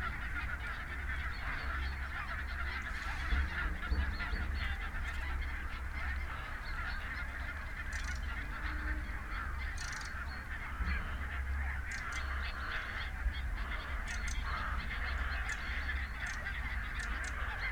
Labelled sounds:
Rook (Corvus frugilegus)